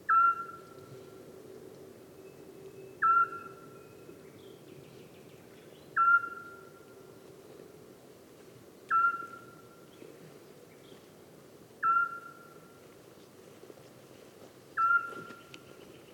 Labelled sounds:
Eurasian Scops Owl (Otus scops)